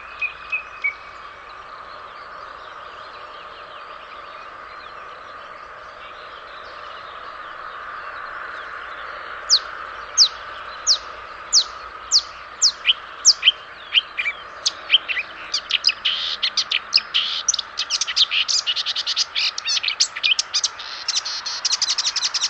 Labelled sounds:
Marsh Warbler (Acrocephalus palustris)
- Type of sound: song